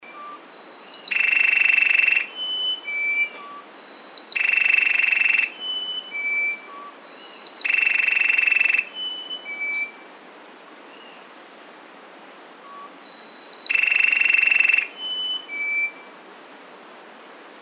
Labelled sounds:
Chestnut-breasted Wren (Cyphorhinus thoracicus)
- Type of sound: song
- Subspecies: thoracicus
- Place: Peru ACP Abra Patricia-Alto Nieva, San Martín, Peru
- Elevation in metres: 2100
- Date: 2008-05-18 09:22